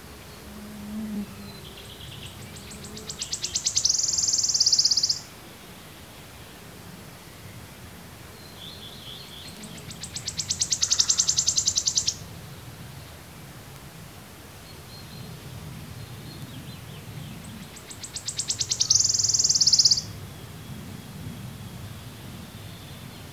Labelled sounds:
Wood Warbler (Phylloscopus sibilatrix)